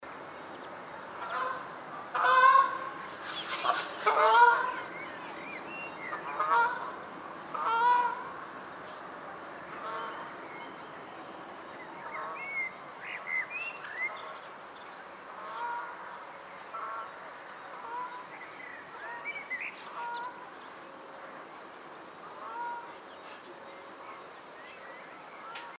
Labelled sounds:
Canada Goose (Branta canadensis)
- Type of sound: flight call
- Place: Castricum, Castricum, Noord-Holland, Netherlands
- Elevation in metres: 0
- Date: 2018-05-04 18:30
- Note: Single feral bird passing overhead, the calls echoing between the houses